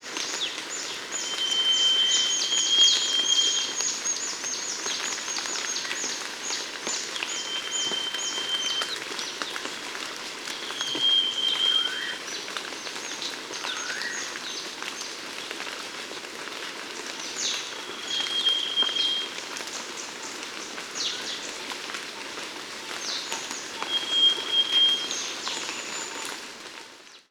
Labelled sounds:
Green Cochoa (Cochoa viridis)
- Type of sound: song
- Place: Mount Lang Bian, Vietnam
- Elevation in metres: 1800
- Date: 2013-01-07 09:25